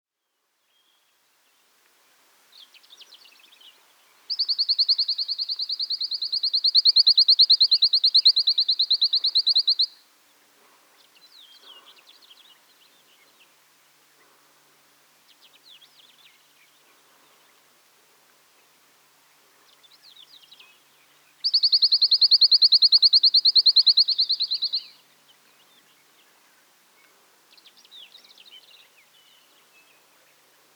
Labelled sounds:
Pleske's Ground Jay (Podoces pleskei)
- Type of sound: song
- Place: Khar Turan National Park (near Biyārjomand), Shahrud, Semnan, Iran
- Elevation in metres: 1100
- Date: 2017-04-19 06:44